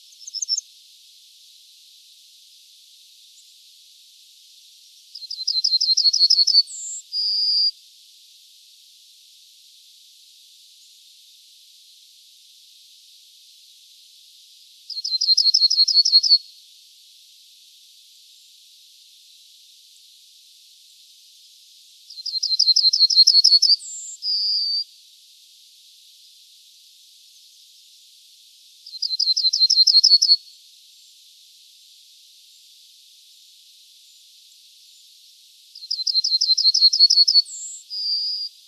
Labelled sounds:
Yellowhammer (Emberiza citrinella)